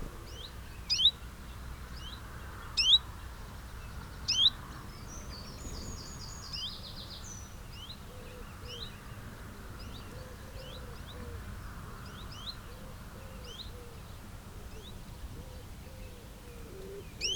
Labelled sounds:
Common Chiffchaff (Phylloscopus collybita)
- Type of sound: call